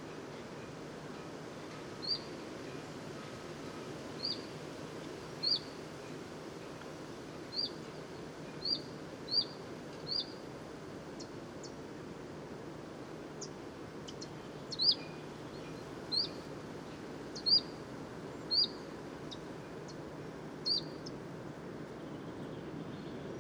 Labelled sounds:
Common Chiffchaff (Phylloscopus collybita)
- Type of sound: call